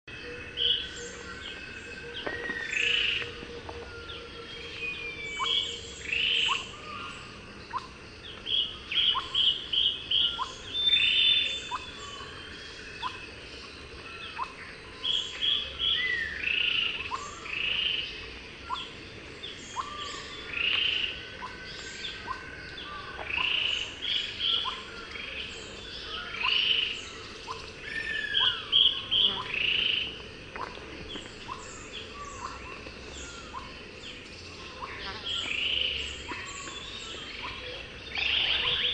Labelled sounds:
Sharpe's Apalis (Apalis sharpii)
- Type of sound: song
- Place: New Eddubiase Forest South entrance, Ghana
- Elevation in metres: 195
- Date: 2016-01-16 07:24